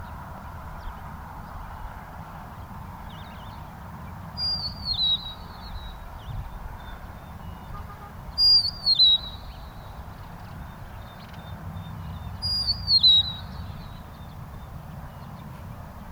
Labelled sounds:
Rufous-naped Lark (Mirafra africana)
- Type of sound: song
- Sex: male
- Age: adult
- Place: Seven Dams Conservancy, Bloemfontein, Free State, South Africa
- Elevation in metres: 1400
- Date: 2020-03-21 09:30